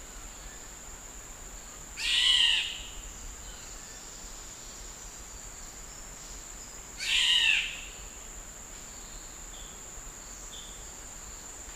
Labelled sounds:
Sao Tome Oriole (Oriolus crassirostris)
- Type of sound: call